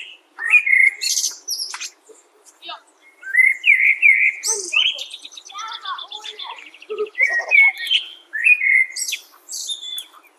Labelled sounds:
Common Blackbird (Turdus merula)
- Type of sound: song